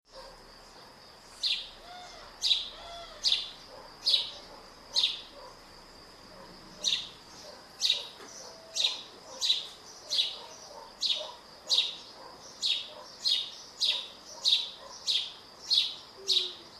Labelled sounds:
House Sparrow (Passer domesticus)
- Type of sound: call
- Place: Briteiros (Santo Estêvão), Guimarães, Braga, Portugal
- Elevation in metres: 130
- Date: 2019-05-19 17:27